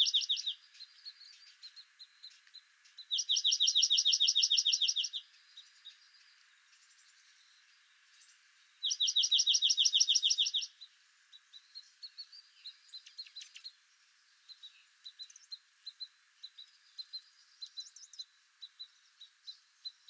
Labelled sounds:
Dark-eyed Junco (Junco hyemalis)
- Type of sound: song